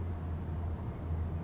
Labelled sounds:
Dunnock (Prunella modularis)
- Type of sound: flight call
- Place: Châlons-en-Champagne, Marne, Grand Est, France
- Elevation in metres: 80
- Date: 2019-04-02 01:30